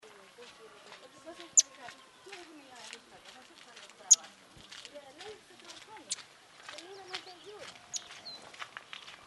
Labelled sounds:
Common Cactus Finch (Geospiza scandens)
- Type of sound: call
- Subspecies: intermedia
- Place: Puerto Baquerizo Moreno, Floreana, Galapagos, Ecuador
- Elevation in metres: 10
- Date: 2008-07-28 07:12